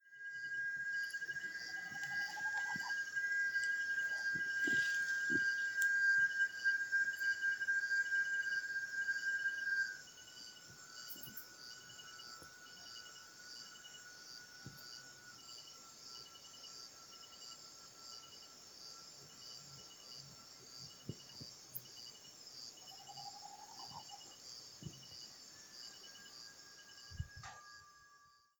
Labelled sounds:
Tropical Screech Owl (Megascops choliba)
- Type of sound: song
- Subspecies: choliba
- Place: Península de Andresito, departamento General Manuel Belgrano, Misiones, Argentina
- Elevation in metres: 240
- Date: 2020-12-26 20:40
- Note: Individuo vocalizando en ambiente antropizado, cercano a borde de selva